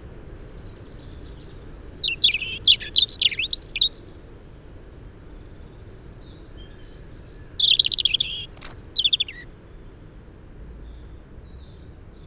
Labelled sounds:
European Robin (Erithacus rubecula)
- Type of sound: song